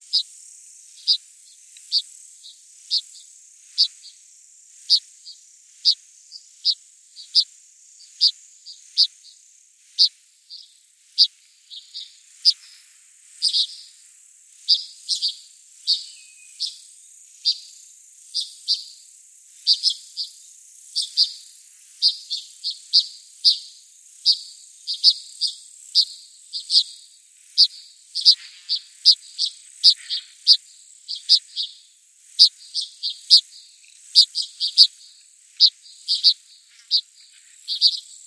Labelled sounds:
Blyth's Pipit (Anthus godlewskii)
- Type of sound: alarm call
- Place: Onon Gol Camp #1, Mongolia
- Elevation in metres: 1132
- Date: 2010-07-28 10:30
- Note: Alarm calls of two birds